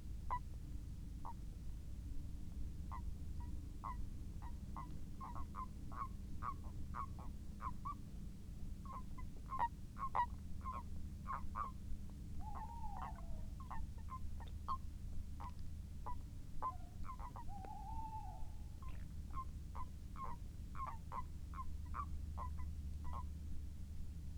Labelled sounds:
Common Toad (Bufo bufo)
- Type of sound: advertisement call